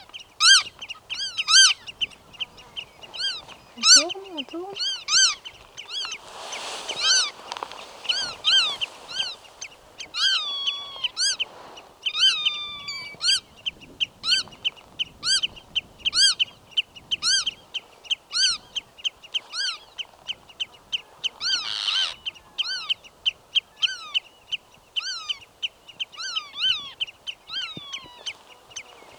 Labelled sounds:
Black-tailed Godwit (Limosa limosa)
- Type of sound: call
- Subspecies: islandica
- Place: Reykhólar, Westfjords Region, Iceland
- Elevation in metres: 10
- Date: 2018-07-19 05:00